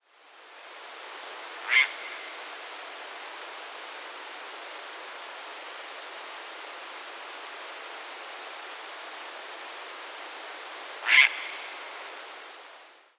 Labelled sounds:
Grey Heron (Ardea cinerea)
- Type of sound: flight call
- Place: Gmina Ustrzyki Dolne (near Brzegi Dolne), bieszczadzki, Województwo podkarpackie, Poland
- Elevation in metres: 440
- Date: 2019-07-30 04:02
- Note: Recorded at night in the small mountain village, ZOOM H1